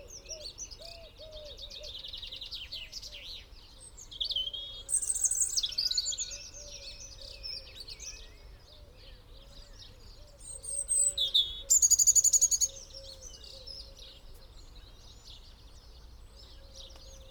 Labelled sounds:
Dunnock (Prunella modularis)
- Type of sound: song